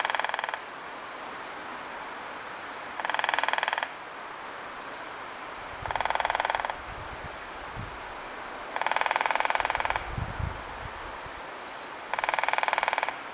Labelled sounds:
Lesser Spotted Woodpecker (Dryobates minor)
- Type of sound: drumming